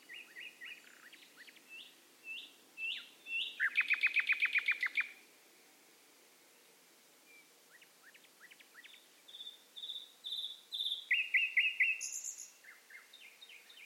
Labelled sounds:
Common Nightingale (Luscinia megarhynchos)
- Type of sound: song